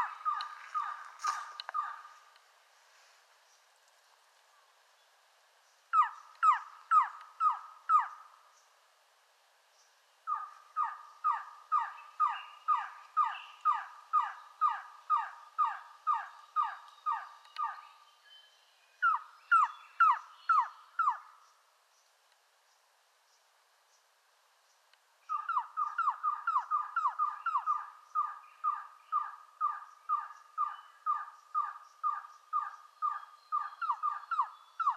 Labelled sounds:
Mountain Trogon (Trogon mexicanus)
- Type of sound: song